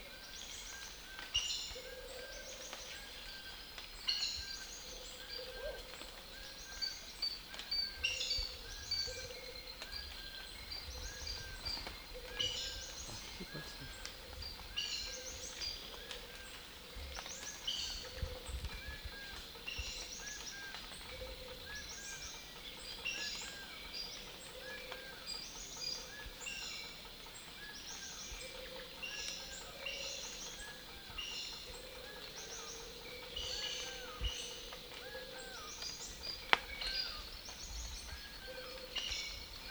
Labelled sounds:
Black-necked Aracari (Pteroglossus aracari)
- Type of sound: call